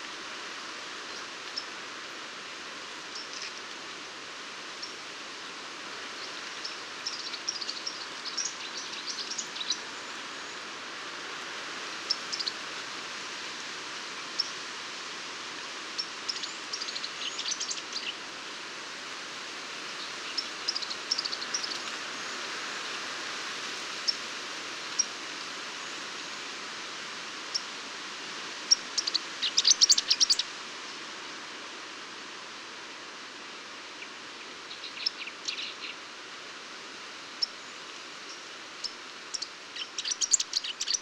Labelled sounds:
Southern Hyliota (Hyliota australis)